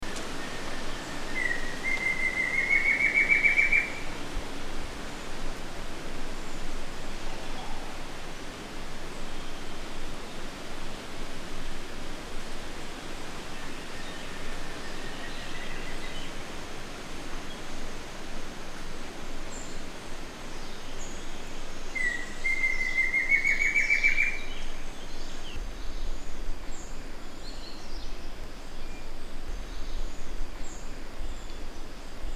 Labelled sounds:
Mayan Antthrush (Formicarius moniliger)
- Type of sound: song
- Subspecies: moniliger
- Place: Reserva de la Biosfera Selva el Ocote, Chiapas, Mexico
- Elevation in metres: 950
- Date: 2015-03-22 07:45